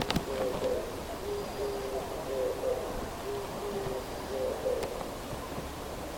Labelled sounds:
Oriental Turtle Dove (Streptopelia orientalis)
- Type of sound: call
- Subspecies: orientalis
- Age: adult
- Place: Taiwan, Nantou County, Taiwan Province
- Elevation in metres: 1100
- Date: 2020-02-12 08:00